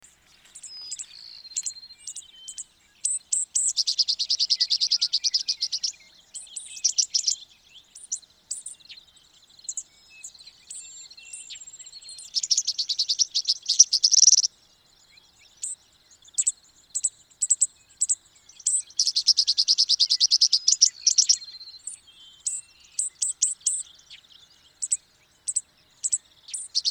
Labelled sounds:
Worthen's Sparrow (Spizella wortheni)
- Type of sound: dawn song
- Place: San Rafael, Nuevo León, Mexico
- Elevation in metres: 1900
- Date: 2016-06-09 06:30
- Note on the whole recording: natural vocalization; dawn song from an individual perched on top of a bush in a fairly dense stand of saltbush and other shrubs, near a small prairie-dog colony. Individual #4 from that morning